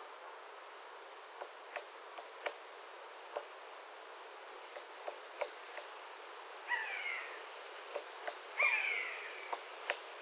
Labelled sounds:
Black Woodpecker (Dryocopus martius)
- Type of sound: call